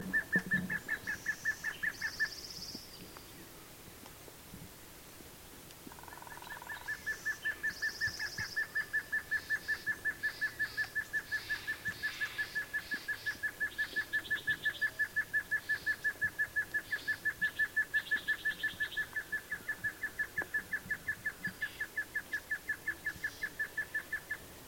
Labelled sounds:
Mountain Quail (Oreortyx pictus)
- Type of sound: call
- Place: Cow Canyon Saddle, Angeles National Forest, Los Angeles County, California, United States
- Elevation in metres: 1400
- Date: 2015-02-22 10:08
- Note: Extended calls by a mountain quail on a north-facing slope in an area of bigcone Douglas-fir, California bay, canyon live oak, and chaparral. Equipment: Olympus LS-10, Sennheiser ME62 microphone, and a Telinga 22 inch dish. Modifications to the file: cropped